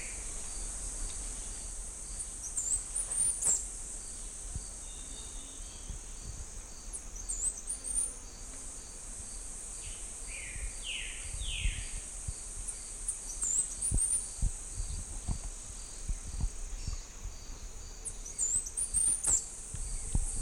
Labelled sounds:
Black-headed Brushfinch (Arremon atricapillus)